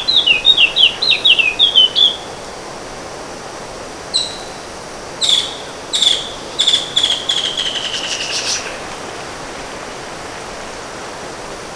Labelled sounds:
Mangrove Kingfisher (Halcyon senegaloides)
- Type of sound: song